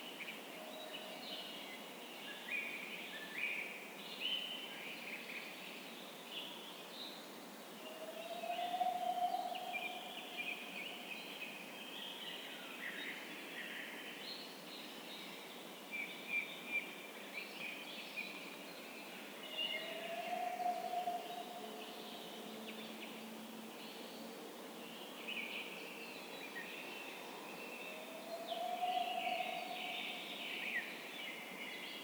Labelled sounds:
Tawny Owl (Strix aluco)